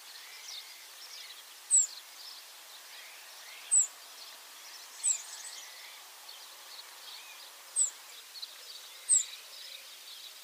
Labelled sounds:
Rock Bunting (Emberiza cia)
- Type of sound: alarm call